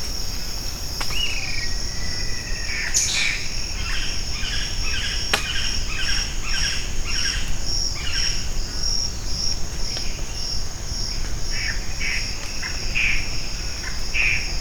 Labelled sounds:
Grey Antbird (Cercomacra cinerascens)
- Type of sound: song